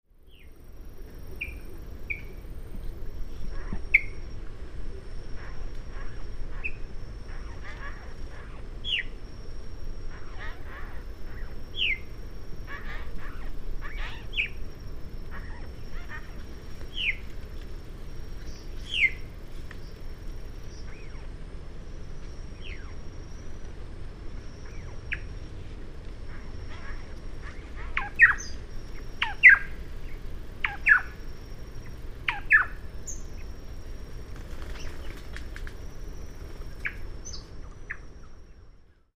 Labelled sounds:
Kikau (Foulehaio procerior)
- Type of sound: call
- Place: FEA Tower Trail, Colo y Suva, Viti Levu, Fiji
- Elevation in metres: 280
- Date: 2012-06-23 10:08
- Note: Foraging bird calling. weird mumbling sounds in betweenRecording equipment: Telinga pro 7 stereo dat mic, sound devices 702